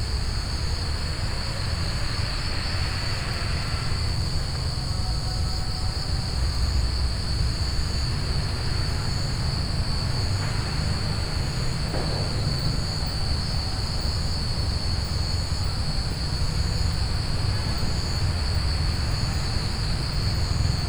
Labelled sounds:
Gymnogryllus angustus
- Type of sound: calling song
- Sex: male
- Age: adult
- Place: Java, West Java, Bogor, Kebun Raya, Indonesia
- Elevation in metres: 250
- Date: 1995-02-08 19:00
- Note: Filename: 2451_2gy.wav; light: dark; tape no.: D29; filter: cut below 500 Hz; zwischen 2 Regen